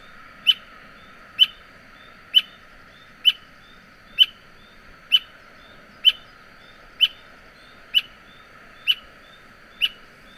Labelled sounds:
Brasilia Tapaculo (Scytalopus novacapitalis)
- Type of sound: song